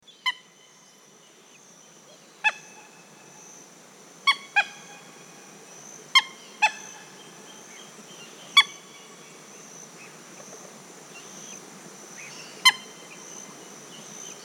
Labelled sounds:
Common Gallinule (Gallinula galeata)
- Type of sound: call
- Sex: female, male
- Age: adult
- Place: Reserva Ecológica dos Petroleiros, Tinguá, Nova Iguaçu, RJ, Brazil
- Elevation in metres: 100
- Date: 2021-02-19 08:00
- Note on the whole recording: Vocalization of a couple foraging in the lagoon with nestlings (six chicks). Male voice is probably lower-pitched than that of female